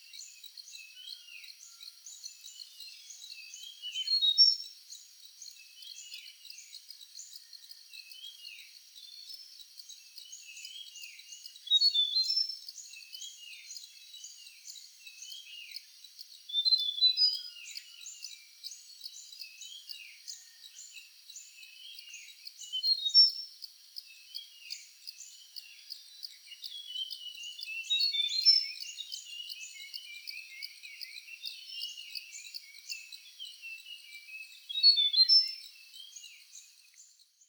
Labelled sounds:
Yellow-bellied Warbler (Abroscopus superciliaris)
- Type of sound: song